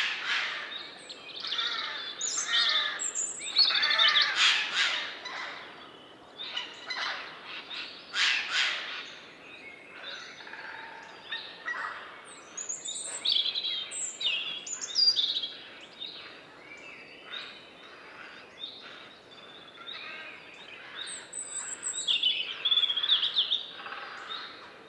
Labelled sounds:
Eurasian Jay (Garrulus glandarius)
- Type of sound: call